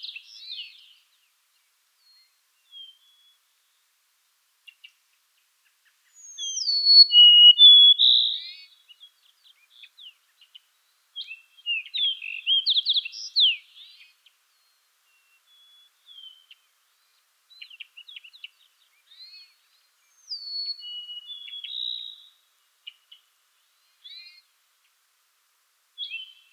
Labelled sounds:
Golden-crowned Sparrow (Zonotrichia atricapilla)
- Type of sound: song